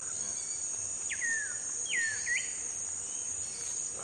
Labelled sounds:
African Emerald Cuckoo (Chrysococcyx cupreus)
- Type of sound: song
- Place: Track E of Gyankobo, Twifo, Central., Ghana
- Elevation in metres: 140
- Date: 2017-11-25 08:08
- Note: One strophe